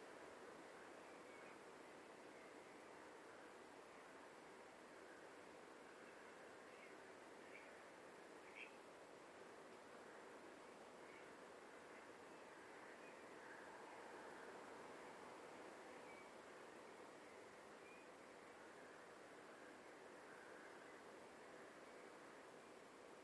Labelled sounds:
Mallard (Anas platyrhynchos)
- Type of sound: call